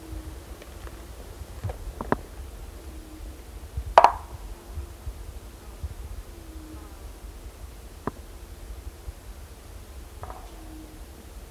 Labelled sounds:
Powerful Woodpecker (Campephilus pollens)
- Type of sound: drumming
- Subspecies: pollens
- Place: Zamora-Chinchipe: above Río Blanco, Ecuador
- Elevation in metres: 2580
- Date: 2006-03-19 09:30